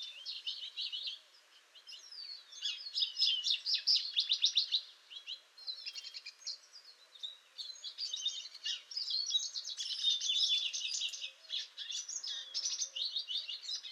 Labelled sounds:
Lesser Goldfinch (Spinus psaltria)
- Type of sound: song